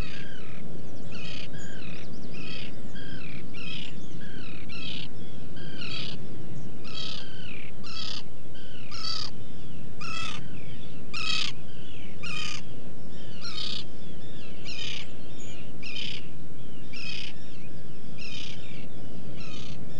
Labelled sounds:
Common Tern (Sterna hirundo)
- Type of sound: flight call